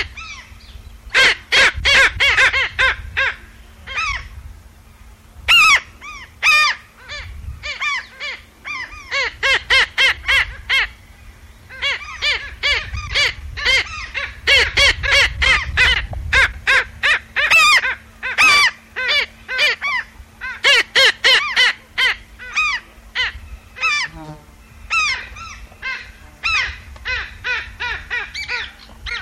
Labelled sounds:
Black Skimmer (Rynchops niger)
- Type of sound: call